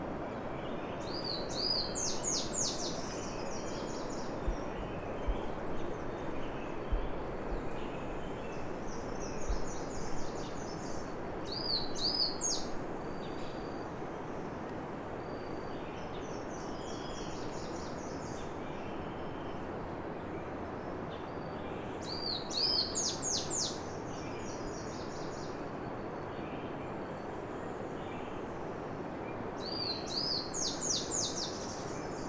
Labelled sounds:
Choco Brushfinch (Atlapetes crassus)
- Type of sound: song
- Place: Mindo, Pichincha, Ecuador
- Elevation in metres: 1200
- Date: 2011-04-23 06:28
- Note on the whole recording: same recording session as XC118238 and XC118239